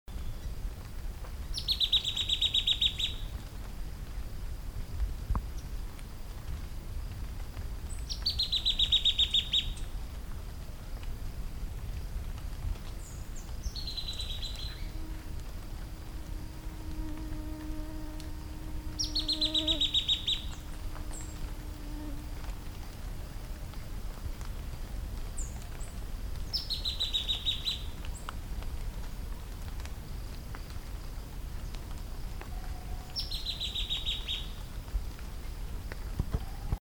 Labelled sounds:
Lesser Woodcreeper (Xiphorhynchus fuscus)
- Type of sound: song
- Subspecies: fuscus
- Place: Parque Nacional Itatiaia (Hotel Simon), Rio de Janeiro, Brazil
- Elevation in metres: 1080
- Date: 2004-02-24